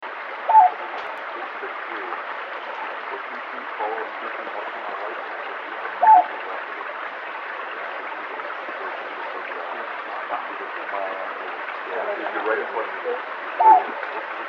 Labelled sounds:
Rufous-headed Ground Roller (Atelornis crossleyi)
- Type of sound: call
- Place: Ranomafana National Park, Madagascar
- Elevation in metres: 1200
- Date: 2010-11-12 5:29